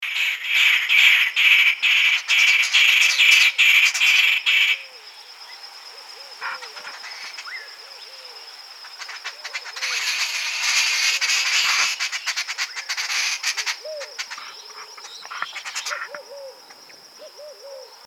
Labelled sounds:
Arrow-marked Babbler (Turdoides jardineii)
- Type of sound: song
- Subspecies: emini
- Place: Tarangire National Park, Tanzania
- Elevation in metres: 1200
- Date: 2017-10-30 07:21